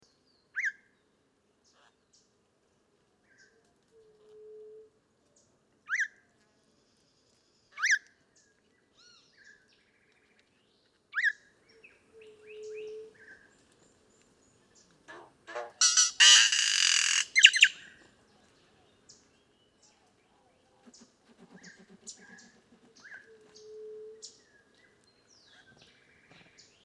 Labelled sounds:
Mexican Cacique (Cassiculus melanicterus)
- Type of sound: call, song
- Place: Pichilingue Road, Sinaloa, Mexico
- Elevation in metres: 100
- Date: 2019-04-18 10:10
- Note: a few calls then one good display, followed by wingbeats as it departed